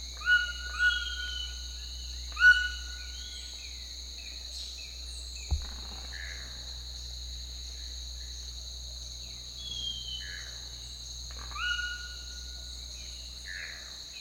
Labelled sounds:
White-throated Toucan (Ramphastos tucanus)